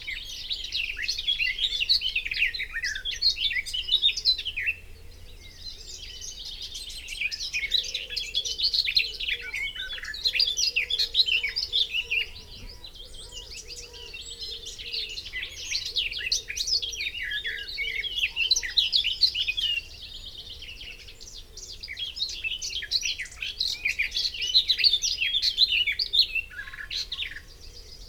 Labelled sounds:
Garden Warbler (Sylvia borin)
- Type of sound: song